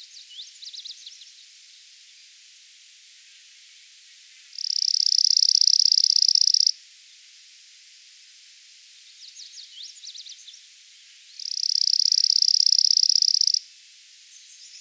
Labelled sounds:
Chipping Sparrow (Spizella passerina)
- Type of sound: song